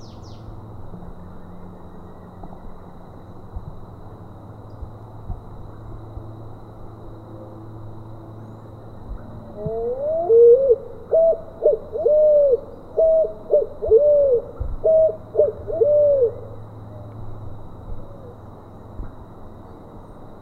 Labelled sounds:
Picazuro Pigeon (Patagioenas picazuro)
- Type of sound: song